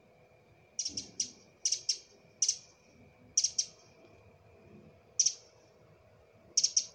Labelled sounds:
Eurasian Wren (Troglodytes troglodytes)
- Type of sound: alarm call
- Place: Osijek, Općina Osijek, Osječko-baranjska županija, Croatia
- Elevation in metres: 90
- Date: 2021-12-14 16:00